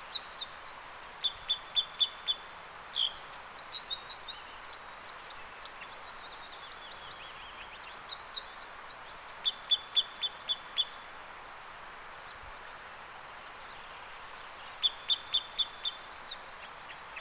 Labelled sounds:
Parrot Crossbill (Loxia pytyopsittacus)
- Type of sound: song